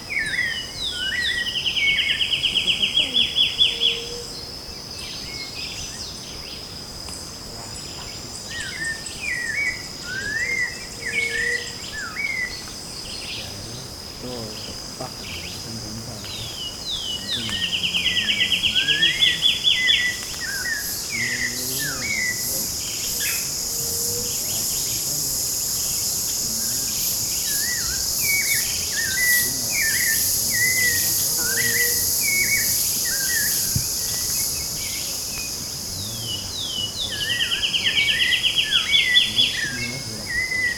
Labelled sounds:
Riverbank Warbler (Myiothlypis rivularis)
- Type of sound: song
- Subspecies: rivularis
- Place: PP Urugua-i, Misiones, Argentina
- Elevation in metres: 320
- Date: 2018-11-30 08:30